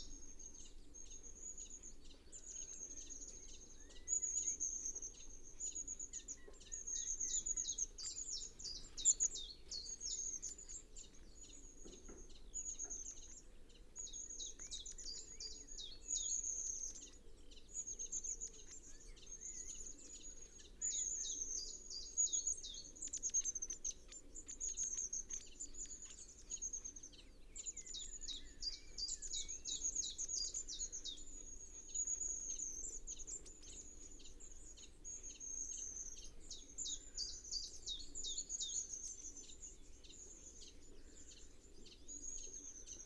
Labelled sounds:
Long-tailed Tit (Aegithalos caudatus)